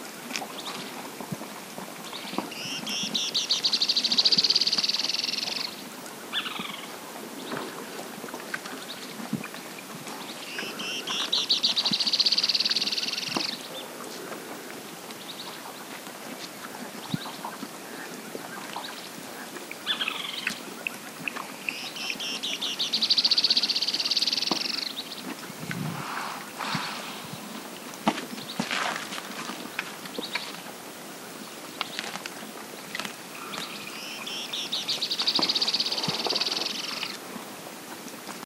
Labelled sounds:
Many-striped Canastero (Asthenes flammulata)
- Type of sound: song